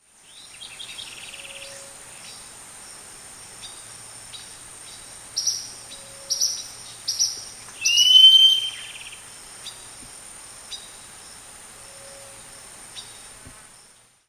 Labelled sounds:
Rusty-margined Flycatcher (Myiozetetes cayanensis)
- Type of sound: call
- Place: Matoury, La Levée, French Guiana
- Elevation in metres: 10
- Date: 2018-09-25 08:30
- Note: A very disconcerting call heard in mangrove. XC158448 is the only - approximate - match I could find on XC